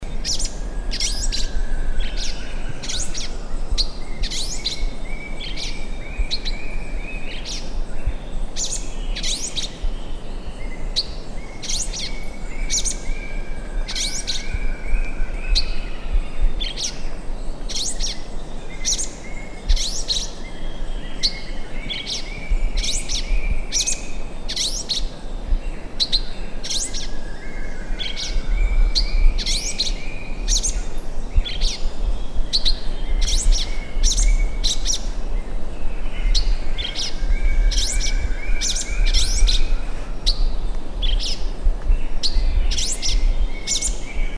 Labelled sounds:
Silver-beaked Tanager (Ramphocelus carbo)
- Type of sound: dawn song
- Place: Pousada Rio Azul, PA, Brazil
- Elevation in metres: 220
- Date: 2007-07-31 05:46